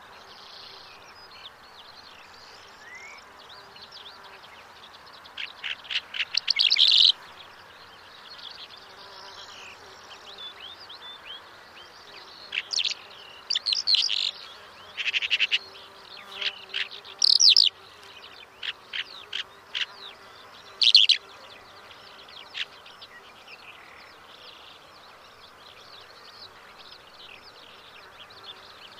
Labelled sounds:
Calandra Lark (Melanocorypha calandra)
- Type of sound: song